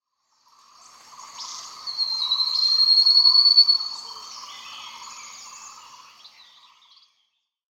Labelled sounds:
Grey-throated Babbler (Stachyris nigriceps)
- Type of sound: call
- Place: Fraser's Hill, Pahang, Malaysia
- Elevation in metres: 1200
- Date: 2014-02-04 07:00